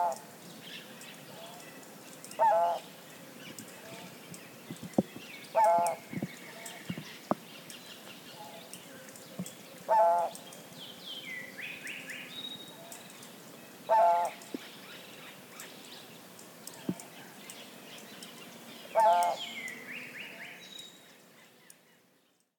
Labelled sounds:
Turquoise-browed Motmot (Eumomota superciliosa)
- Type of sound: song